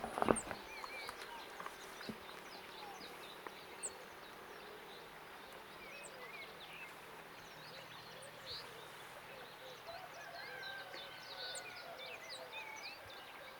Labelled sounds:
Rock Bunting (Emberiza cia)
- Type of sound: call
- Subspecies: cia
- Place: Oukaimeden, Al Haouz, Marrakesh-Safi, Morocco
- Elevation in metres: 2600
- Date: 2022-03-04 09:00
- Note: call from ground